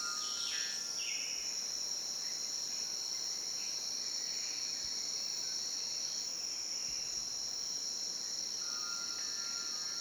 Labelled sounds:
White Bellbird (Procnias albus)
- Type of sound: song